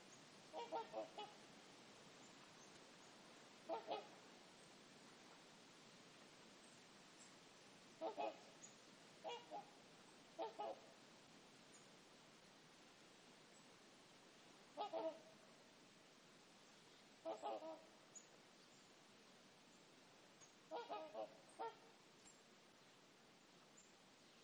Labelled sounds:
Trumpeter Swan (Cygnus buccinator)
- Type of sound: call